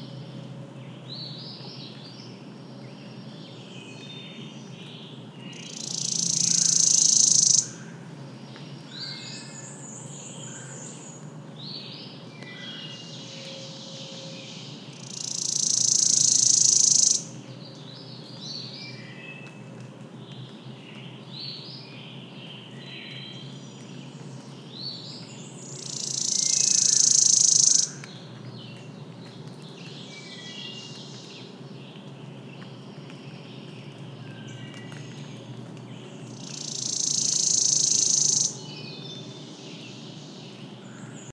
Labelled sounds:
Worm-eating Warbler (Helmitheros vermivorum)
- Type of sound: song